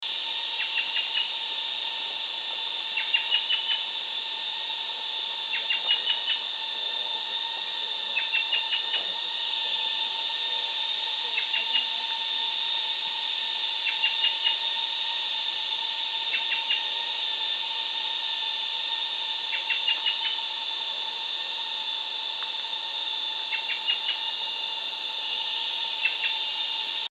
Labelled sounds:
Winchell's Kingfisher (Todiramphus winchelli)
- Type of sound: song
- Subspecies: mindanensis
- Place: Mindanao: Bislig; PICOP, Philippines
- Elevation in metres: 100
- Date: 2010-04-19